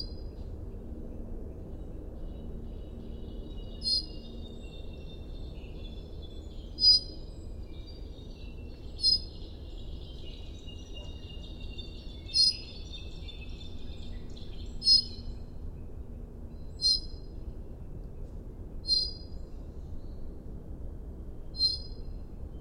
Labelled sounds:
Brown-backed Solitaire (Myadestes occidentalis)
- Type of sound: call